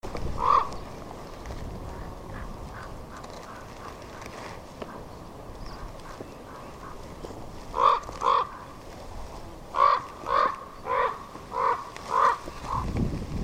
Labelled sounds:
Northern Raven (Corvus corax)
- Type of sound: call
- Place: Hustai Nuruu National Park, Mongolia
- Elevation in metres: 1400
- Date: 2018-06-03 14:00
- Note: Two birds near the nest